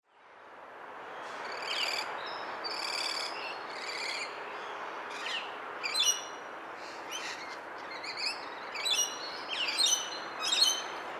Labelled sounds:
Rainbow Lorikeet (Trichoglossus moluccanus)
- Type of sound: call
- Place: Australia-
- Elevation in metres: 0
- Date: 2015-08-11 08:30